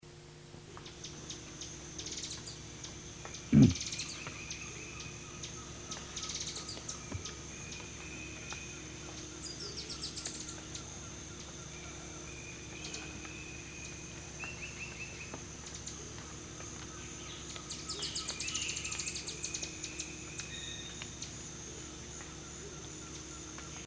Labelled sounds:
Fiery Topaz (Topaza pyra)
- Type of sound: call
- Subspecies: amaruni
- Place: Napo: 'Gareno (Guaponi) Lodge', Ecuador
- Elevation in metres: 370
- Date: 2009-02-25 11:30